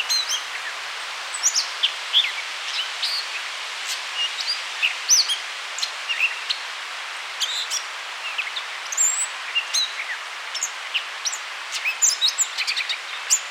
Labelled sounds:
Grey Catbird (Dumetella carolinensis)
- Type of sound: song